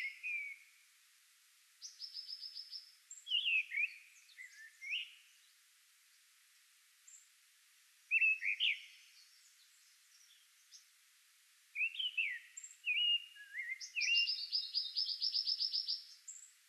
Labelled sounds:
Chinese Thrush (Turdus mupinensis)
- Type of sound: song